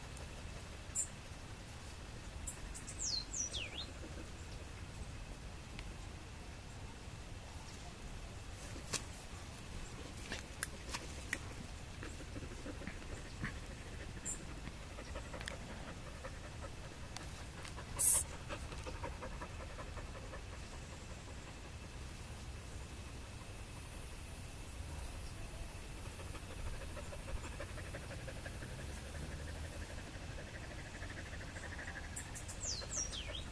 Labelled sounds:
Cabanis's Ground Sparrow (Melozone cabanisi)
- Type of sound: song
- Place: Grecia, Provincia de Alajuela, Costa Rica
- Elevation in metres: 860
- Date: 2017-01-13 09:00
- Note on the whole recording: Grabación original, intervalos entre notas sin editar. Individuo adulto solitario, el mismo permaneció vocalizando por varios minutos dentro de una plantación de caña de azúcar (Saccharum officinarum), cada canto fue interpretado en intervalos aproximados a los 30 segundos (0:04, 0:31, 1:01), en ocasiones con algunos reclamos entre ese lapso de tiempo